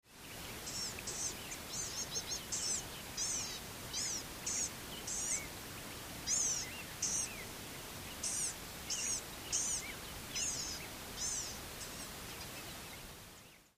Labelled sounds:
Blue-grey Gnatcatcher (Polioptila caerulea)
- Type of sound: call
- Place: Laguna Meadows trail, Chisos Mts, Brewster Co., TX, United States
- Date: 2010-07-14